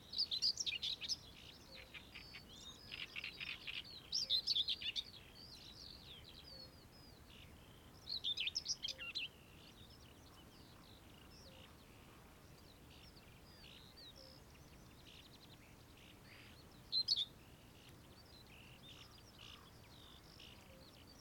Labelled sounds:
Common Whitethroat (Curruca communis)
- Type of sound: song